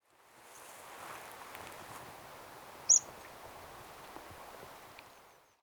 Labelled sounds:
European Rock Pipit (Anthus petrosus)
- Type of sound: flight call
- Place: Türju, Saaremaa Parish, Saare County, Estonia
- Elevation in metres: 0
- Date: 2023-10-23 11:30